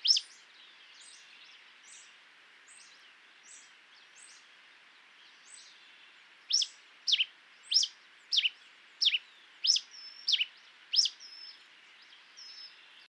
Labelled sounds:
Grey Pileated Finch (Coryphospingus pileatus)
- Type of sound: song